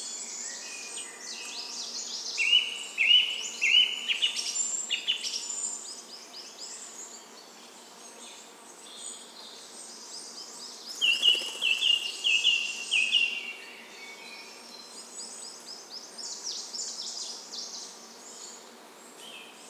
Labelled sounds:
Song Thrush (Turdus philomelos)
- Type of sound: song